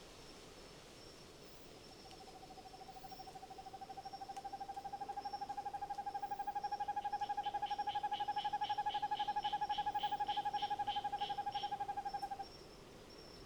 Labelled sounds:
Black-capped Screech Owl (Megascops atricapilla)
- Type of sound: song
- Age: adult
- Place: Iguaí, Bahia, Brazil
- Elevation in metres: 1000
- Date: 2023-01-29 18:51